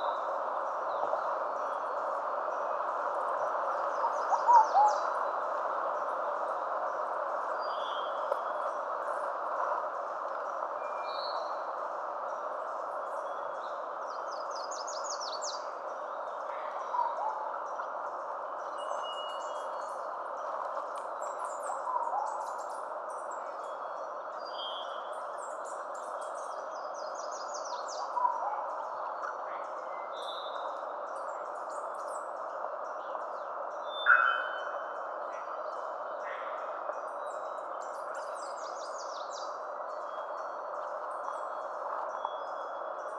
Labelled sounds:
Ruddy Pigeon (Patagioenas subvinacea)
- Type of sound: song